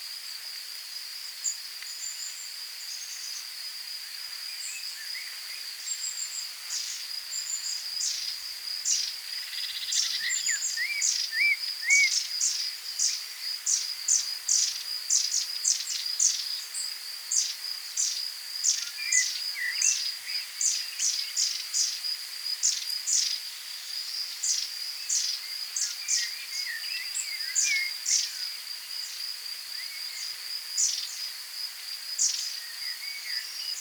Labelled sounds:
Long-tailed Tit (Aegithalos caudatus)
- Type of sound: call